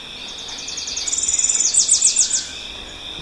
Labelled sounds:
Tropical Parula (Setophaga pitiayumi)
- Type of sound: song
- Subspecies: alarum
- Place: Cordillera Escalera, San Martin, Peru
- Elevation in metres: 1100
- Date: 2014-05-19 07:00